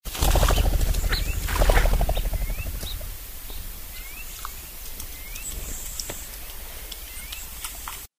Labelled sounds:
Blue-winged Teal (Spatula discors)
- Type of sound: call, wing sounds
- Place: Sasman No. 336 (near Margo), Division No. 10, Saskatchewan, Canada
- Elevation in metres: 550
- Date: 2013-05-18 00:00